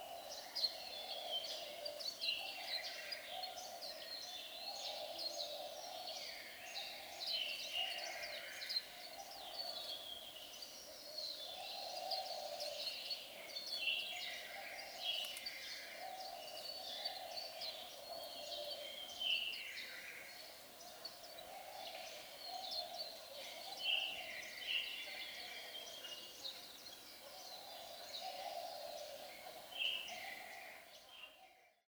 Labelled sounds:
Swinhoe's White-eye (Zosterops simplex)